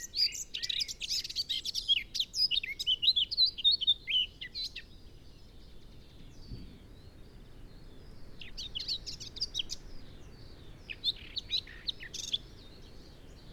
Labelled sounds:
Eurasian Blackcap (Sylvia atricapilla)
- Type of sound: song